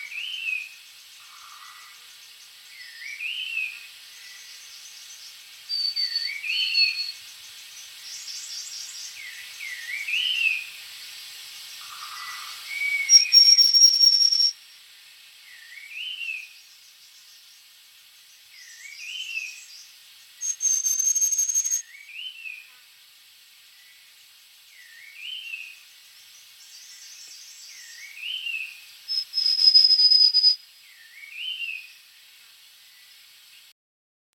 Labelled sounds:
Broad-billed Warbler (Tickellia hodgsoni)
- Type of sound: song